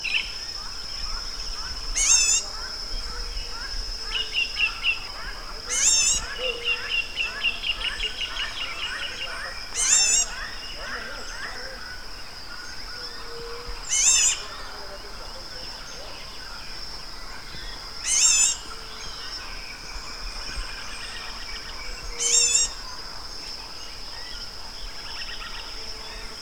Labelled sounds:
Bay-headed Tanager (Tangara gyrola)
- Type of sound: call
- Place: Serrania de San Luis, Falcon 1000 -, Venezuela
- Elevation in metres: 1600
- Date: 1995-04-30 09:00